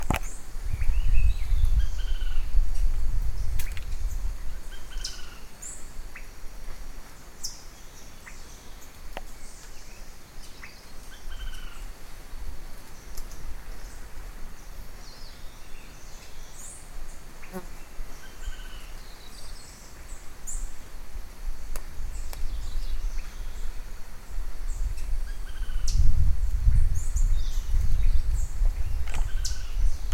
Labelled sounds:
Cerulean Warbler (Setophaga cerulea)
- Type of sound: song
- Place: Wildsumaco, 5km NW Guagua Sumaco, Napo, Ecuador
- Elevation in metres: 1400
- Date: 2018-03-08 11:30
- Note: Male was in a mixed flock in medium height secondary forest canopy near lodge. This is the full recording with other species in the flock as well as the Cerulean Warbler song which starts at 19 sec. The song is low volume as it was at some distance. Apparently this is the first recording of this species song for South America. Song picked out by Keith Ranney Love